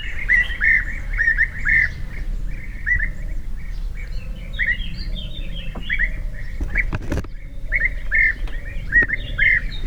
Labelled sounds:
European Bee-eater (Merops apiaster)
- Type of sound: flight call
- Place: Mas d'Agon, Camargue, France
- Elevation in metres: 0
- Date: 2023-07-26 18:30